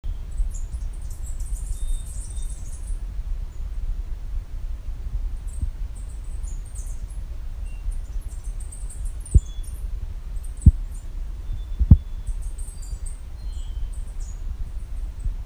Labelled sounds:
Black-cheeked Warbler (Basileuterus melanogenys)
- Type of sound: call
- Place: Savegre Hotel, San Gerardo de Dota, Costa Rica
- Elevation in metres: 2400
- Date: 2017-09-17 09:00